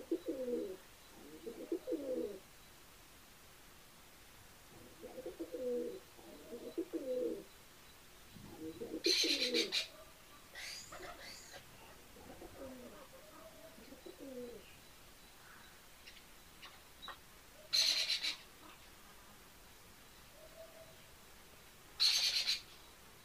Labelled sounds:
Lesser Kestrel (Falco naumanni)